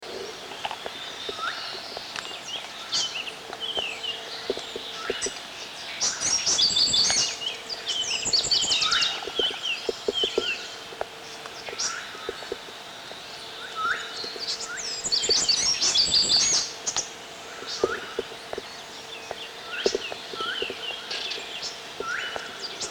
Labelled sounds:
Pale-browed Tinamou (Crypturellus transfasciatus)
- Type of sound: song
- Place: near Sozoranga, Loja, Ecuador
- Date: 1991-02-04
- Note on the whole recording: Previously published on AVoCet as AV10204. Certainty: 100%. ID determined by: not specifically indicated; recordist normally sees birds recorded and indicates if any question; matches XC cuts. GPS: Google Earth